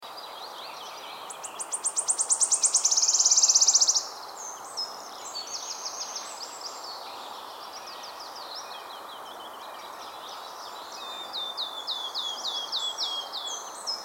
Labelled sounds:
Wood Warbler (Phylloscopus sibilatrix)
- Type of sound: song
- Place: Kikvaartsbosch near Kootwijkerveen, Gelderland, Netherlands
- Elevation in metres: 50
- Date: 2016-04-18 08:34
- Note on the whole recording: Wood Warbler moving through canopy of largely leafless oak trees, sometimes coming down a little lower. Whole body of the bird was trembling when the song burst was given. This recording starts with the regular song, but the alternative fluty song is given twice as well (around 00:11 and 00:55). Last song phrase in this recording was given in flight. Recording filtered at low frequency to reduce background noise from nearby road/freeway. Recorded with internal microphone of Edirol R09-HR